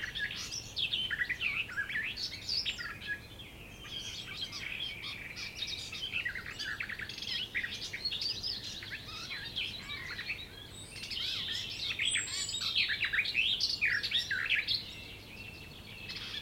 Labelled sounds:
Garden Warbler (Sylvia borin)
- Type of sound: song